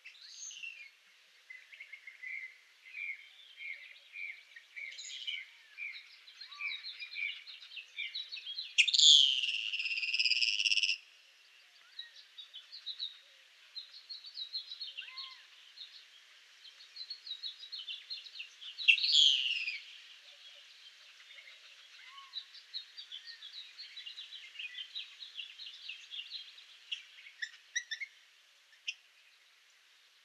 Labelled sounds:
Thick-billed Kingbird (Tyrannus crassirostris)
- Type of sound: call